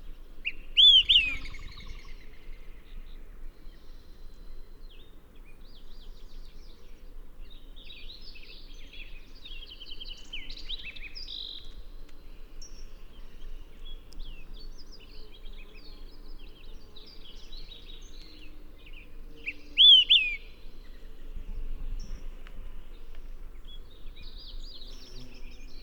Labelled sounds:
Olive-sided Flycatcher (Contopus cooperi)
- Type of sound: song